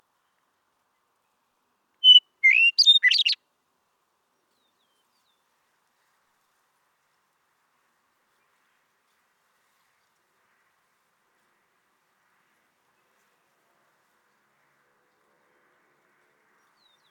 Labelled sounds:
Western Meadowlark (Sturnella neglecta)
- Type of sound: song
- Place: Sauer Prairie Kame Forest Preserve, Kane County, Illinois, United States
- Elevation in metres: 220
- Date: 2024-03-29 10:09
- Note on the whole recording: Singing directly overhead on a telephone wire. Takes a break from 3:08 until 4:55, at which point it switches songs